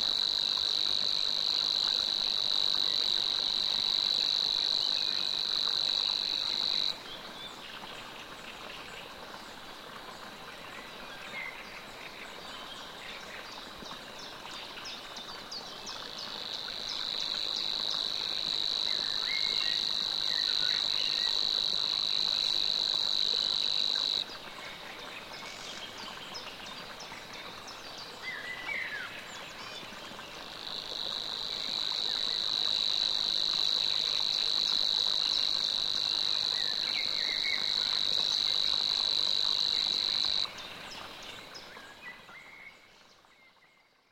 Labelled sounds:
Savi's Warbler (Locustella luscinioides)
- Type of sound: song